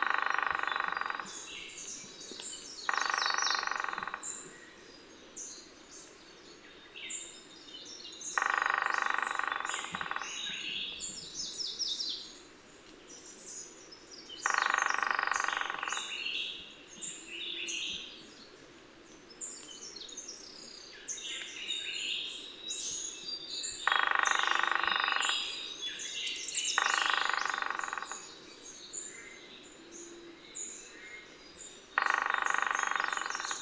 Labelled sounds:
Hairy Woodpecker (Leuconotopicus villosus)
- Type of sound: drumming